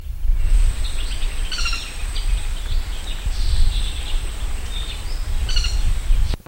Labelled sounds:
Greater Flameback (Chrysocolaptes guttacristatus)
- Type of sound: call
- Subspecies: indomalayicus
- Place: Rawa Danau, Padarincang, Serang, Banten, Indonesia
- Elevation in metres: 90
- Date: 1988-09-23 15:14